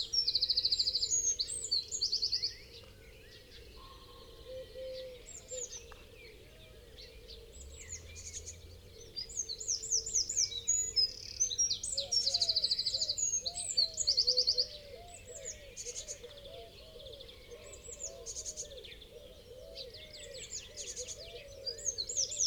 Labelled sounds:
Eurasian Wren (Troglodytes troglodytes)
- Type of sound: song